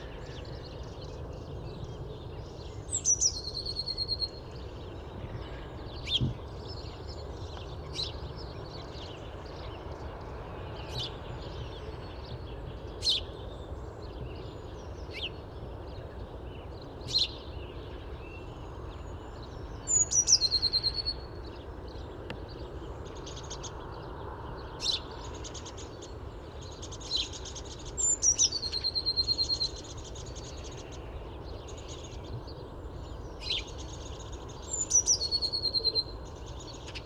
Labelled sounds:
Eurasian Blue Tit (Cyanistes caeruleus)
- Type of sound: song
- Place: Great Britain (near Saint Mellons), Cardiff, Wales, United Kingdom
- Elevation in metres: 10
- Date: 2022-01-15 08:01
- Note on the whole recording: Stereo parabola to Zoom f6, normalised to -3 db